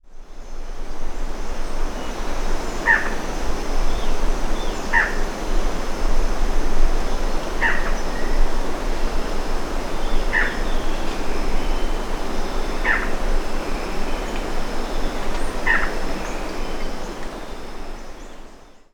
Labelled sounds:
Uniform Antshrike (Thamnophilus unicolor)
- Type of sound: call
- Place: Montezuma Peak Road, Pueblo Rico, Risaralda, W Andes - Tatama National Park, Colombia
- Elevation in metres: 2000